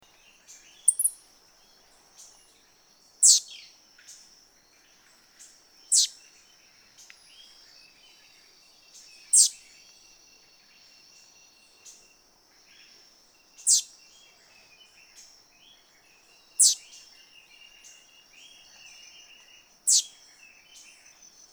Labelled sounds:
Silver-throated Tanager (Tangara icterocephala)
- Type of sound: call
- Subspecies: icterocephala
- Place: Milpe, Pichincha, Ecuador
- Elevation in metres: 1200
- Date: 2012-08-25 17:00
- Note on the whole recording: Natural vocalization; calls from an apparent female bird (dull plumage) in a large shrub at the edge of foothill forest